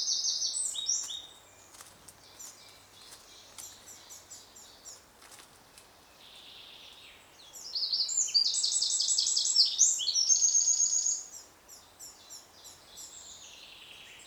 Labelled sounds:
Eurasian Wren (Troglodytes troglodytes)
- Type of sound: song